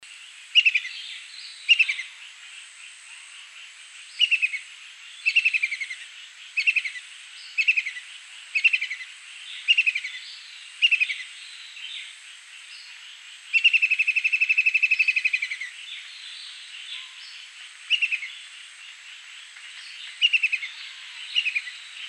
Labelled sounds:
White-throated Kingfisher (Halcyon smyrnensis)
- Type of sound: call, song
- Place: North Siberut, Kepulauan Mentawai, West Sumatra, Indonesia
- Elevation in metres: 50
- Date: 2019-08-24 09:07